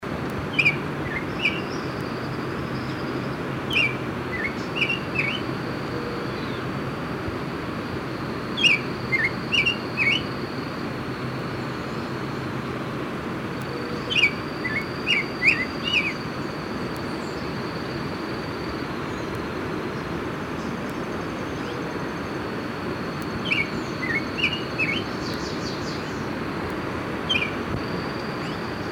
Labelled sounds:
Golden Grosbeak (Pheucticus chrysogaster)
- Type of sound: song
- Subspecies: chrysogaster
- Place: Azuay: 2 km E Calderon, Ecuador
- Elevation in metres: 1400
- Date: 1991-02-16